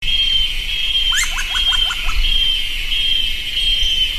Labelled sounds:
Kaempfer's Woodpecker (Celeus obrieni)
- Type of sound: song
- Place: Mata Ombrofila TO-226, Nova Olinda, Tocantins, Brazil
- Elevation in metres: 310
- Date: 2009-10-16